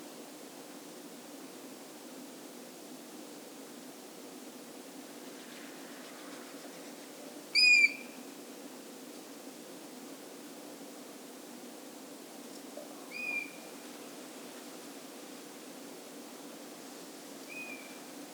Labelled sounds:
European Golden Plover (Pluvialis apricaria)